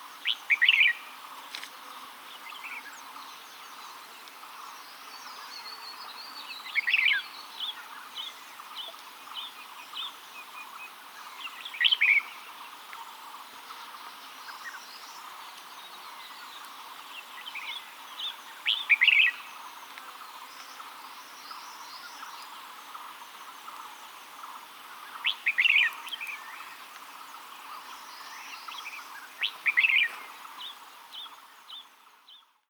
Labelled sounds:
Red-whiskered Bulbul (Pycnonotus jocosus)
- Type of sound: song